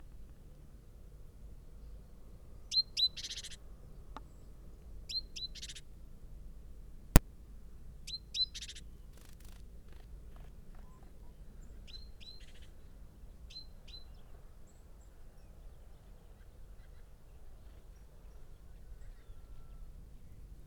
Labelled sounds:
Great Tit (Parus major)
- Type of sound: call
- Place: Ryedale District (near West Heslerton), North Yorkshire, England, United Kingdom
- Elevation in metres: 170
- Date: 2016-04-04 06:47